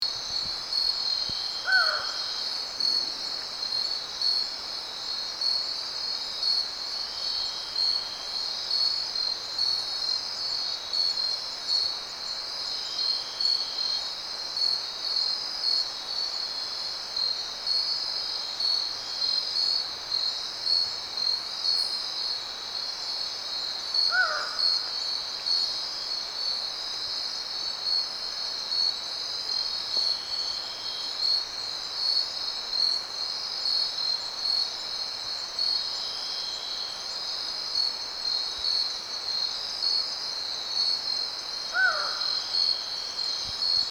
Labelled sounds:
Giant Scops Owl (Otus gurneyi)
- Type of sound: song
- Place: Mindanao; Zamboanga, Intake, Philippines
- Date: 2009-12-14
- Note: Previously published on AVoCet as AV8099. Certainty: 100%. ID determined by: not specifically indicated; recordist normally sees birds recorded and indicates if any question. GPS: estimate